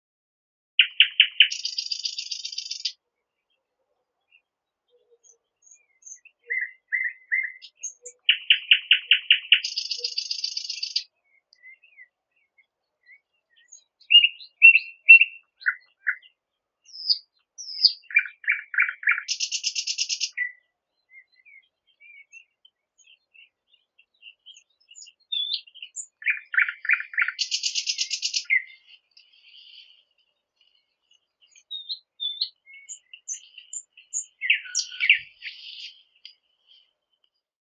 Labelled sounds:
Thrush Nightingale (Luscinia luscinia)
- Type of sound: song
- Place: Toruń, Toruń, kujawsko-pomorskie, Poland
- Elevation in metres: 40
- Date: 2015-05-25 12:36